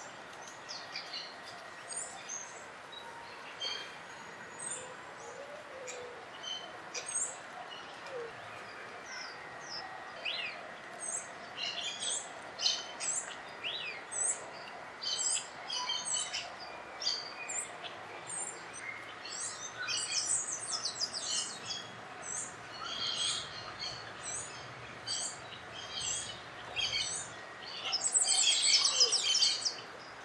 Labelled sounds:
Palm Tanager (Thraupis palmarum)